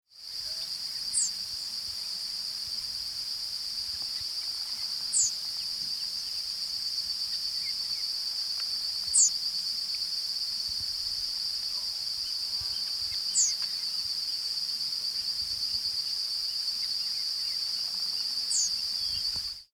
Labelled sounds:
Black-capped Tanager (Stilpnia heinei)